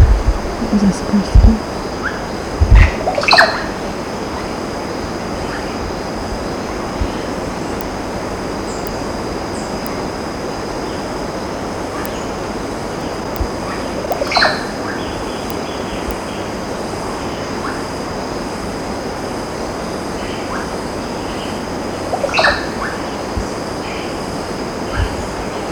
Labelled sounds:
Russet-backed Oropendola (Psarocolius angustifrons)
- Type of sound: call